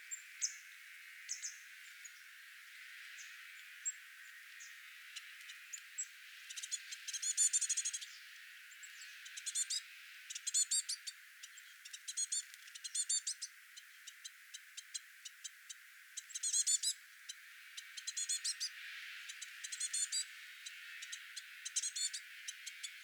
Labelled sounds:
Coal Tit (Periparus ater)
- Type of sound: call